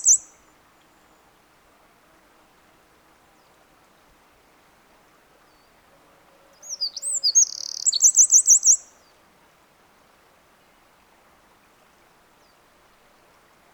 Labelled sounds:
Eurasian Wren (Troglodytes troglodytes)
- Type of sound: song